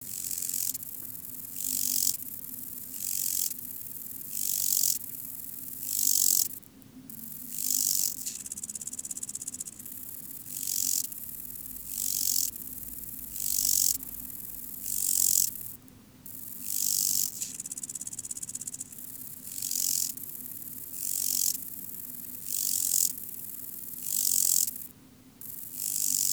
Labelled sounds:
Lesser Marsh Grasshopper (Chorthippus albomarginatus)
- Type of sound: courtship song
- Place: Amsterdam, Geuzenveld, Netherlands
- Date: 1992-08-13